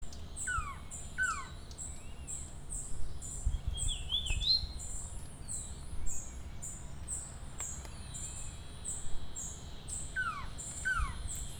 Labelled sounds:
Collared Trogon (Trogon collaris)
- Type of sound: call
- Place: Santuario Bosque de Niebla, Mexico
- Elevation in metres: 1200
- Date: 2012-05-14 8:00
- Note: ID not 100%, bird not seen